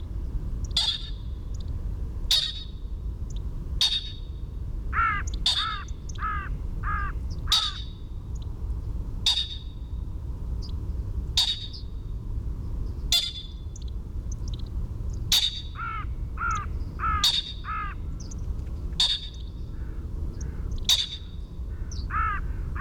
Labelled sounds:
Common Pheasant (Phasianus colchicus)
- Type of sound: call